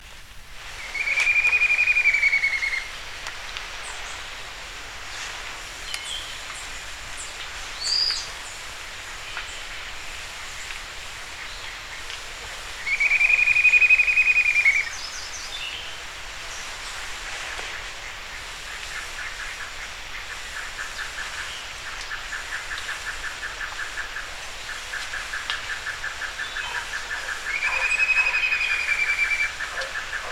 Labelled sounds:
Olive-backed Woodcreeper (Xiphorhynchus triangularis)
- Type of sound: song
- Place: San Isidro lodge, Napo, Ecuador
- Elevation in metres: 1800
- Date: 2006-02-21 16:00
- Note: ID certainty 80%. (Archiv. tape 194 side A track 37 seq. A)